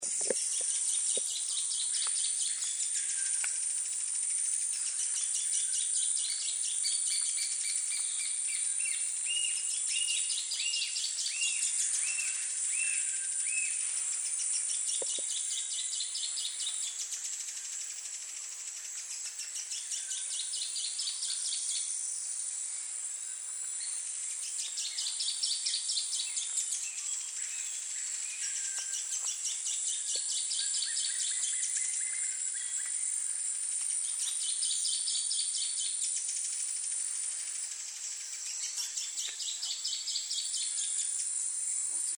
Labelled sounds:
Rufous-tailed Xenops (Microxenops milleri)
- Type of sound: song
- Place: ZF3, Km 41, Manaus, Brazil
- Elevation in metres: 130
- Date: 2015-09-09 16:30
- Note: Response to playback from a bird about 7m up in mid-story of terra firme forest. Bret Whitney recording simultaneously